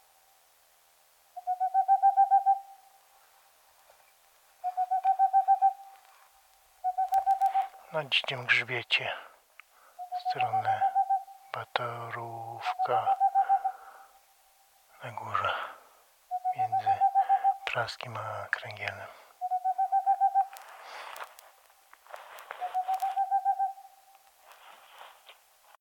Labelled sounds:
Boreal Owl (Aegolius funereus)
- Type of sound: song